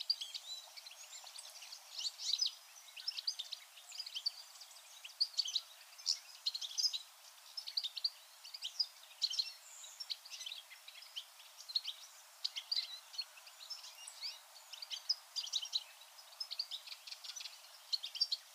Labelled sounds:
Redwing (Turdus iliacus)